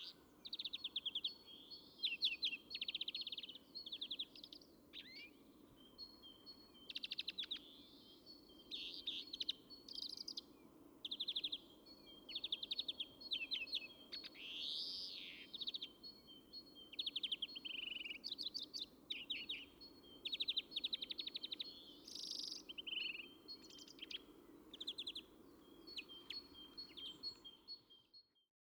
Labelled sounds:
European Greenfinch (Chloris chloris)
- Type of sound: song